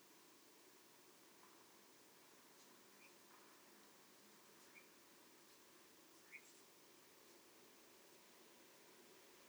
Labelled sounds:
European Nightjar (Caprimulgus europaeus)
- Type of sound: nocturnal flight call
- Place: Sandwich, Kent, England, United Kingdom
- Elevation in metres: 0
- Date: 2020-05-13 03:00